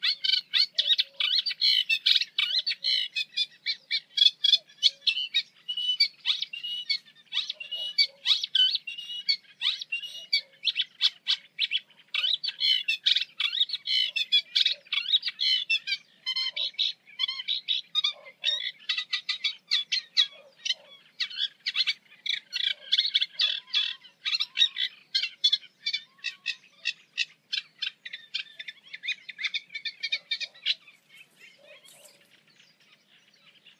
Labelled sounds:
Eurasian Reed Warbler (Acrocephalus scirpaceus)
- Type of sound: song
- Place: Storkower Salzwiesen (near Storkow (Mark)), Brandenburg, Germany
- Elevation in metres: 40
- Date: 2021-06-05 03:58